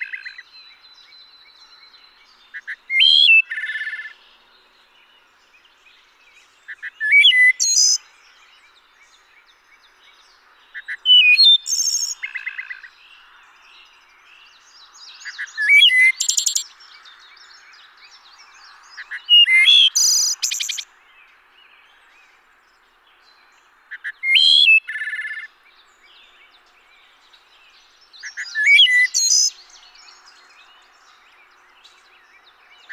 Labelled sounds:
Wood Thrush (Hylocichla mustelina)
- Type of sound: song